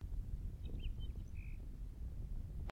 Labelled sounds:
Arabian Lark (Eremalauda eremodites)
- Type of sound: subsong
- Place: Riyadh Province, Saudi Arabia
- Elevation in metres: 600
- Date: 2020-12-11 09:30
- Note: Vocalization of a distant bird while video recording a nearby Arabian Dunn's Lark. There were a few in the vicinity but none observed singing. Is this the "clik whirr" phrase noted in Birds of the World? There were numerous Bar-tailed Larks and Greater Hoopoe-Larks in the area as well